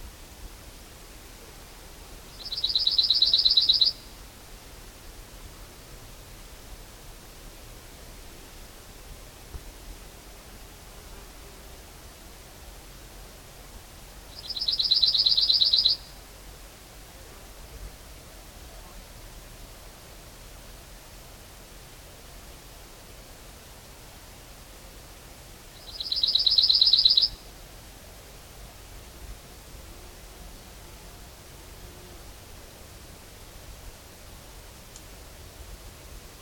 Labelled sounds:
Cirl Bunting (Emberiza cirlus)
- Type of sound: song